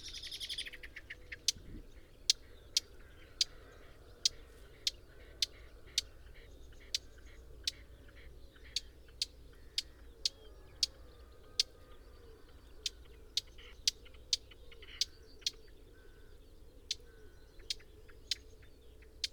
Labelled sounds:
Lesser Whitethroat (Curruca curruca)
- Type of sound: call